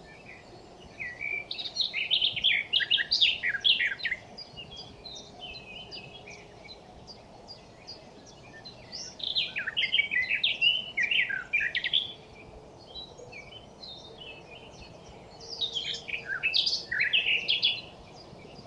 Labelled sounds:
Garden Warbler (Sylvia borin)
- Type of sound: song